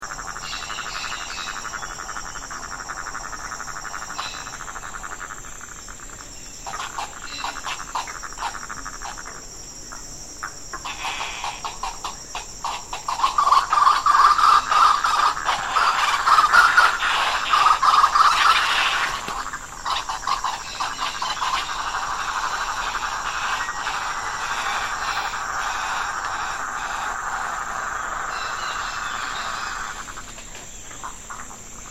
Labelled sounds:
Greater Ani (Crotophaga major)
- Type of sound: call, song
- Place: Hamburgo, Riberalta, Beni, Bolivia
- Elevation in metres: 135
- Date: 1994-04-06 8:00
- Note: In the low, open, muddy forest